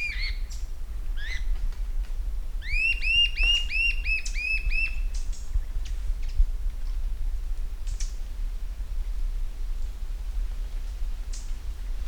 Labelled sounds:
Sibilant Sirystes (Sirystes sibilator)
- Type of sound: song